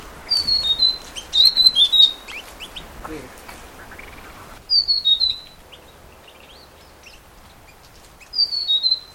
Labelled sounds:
Grey-headed Canary-flycatcher (Culicicapa ceylonensis)
- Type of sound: song
- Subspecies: ceylonensis
- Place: Horton Plains, Sri Lanka
- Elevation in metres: 2100
- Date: 2014-12-13 08:00